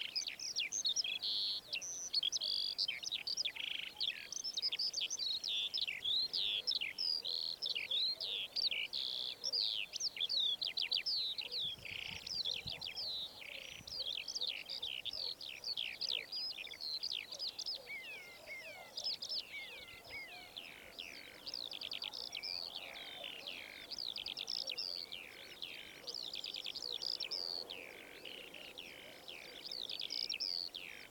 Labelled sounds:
Eurasian Skylark (Alauda arvensis)
- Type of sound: song